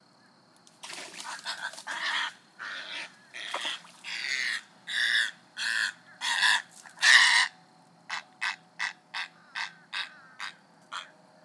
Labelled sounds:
Little Blue Heron (Egretta caerulea)
- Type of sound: call, flight call
- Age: juvenile
- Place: J.N. "Ding" Darling National Wildlife Refuge (near Sanibel), Lee County, Florida, United States
- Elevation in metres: 0
- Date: 2017-02-03 08:00
- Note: bird flushed from marsh (background machinery)